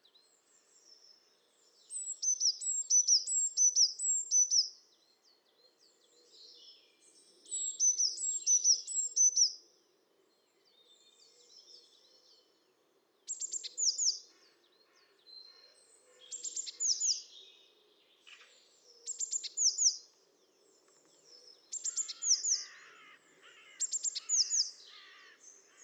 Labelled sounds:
Eurasian Blue Tit (Cyanistes caeruleus)
- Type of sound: song